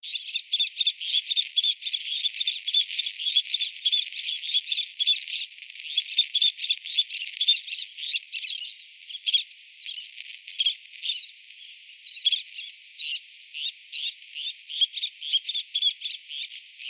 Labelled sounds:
Least Tern (Sternula antillarum)
- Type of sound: call
- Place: North Myrtle Beach, Horry, South Carolina, United States
- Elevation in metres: 0
- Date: 2013-04-16 09:00